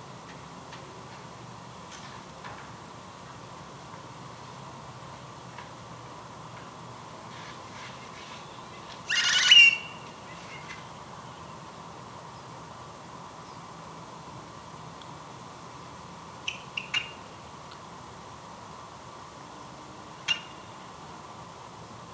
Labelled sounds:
Great-tailed Grackle (Quiscalus mexicanus)
- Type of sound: song